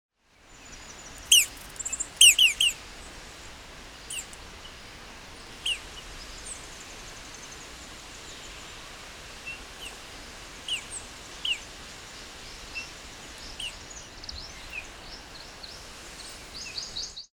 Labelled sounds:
Orange Bullfinch (Pyrrhula aurantiaca)
- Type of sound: call
- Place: Lidder Valley, left bank upstream from Lidderwat, Jammu and Kashmir, India
- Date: 2019-06-23 16:11